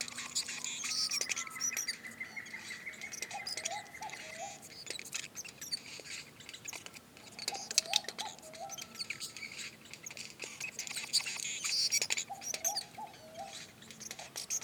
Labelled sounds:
Regent Bowerbird (Sericulus chrysocephalus)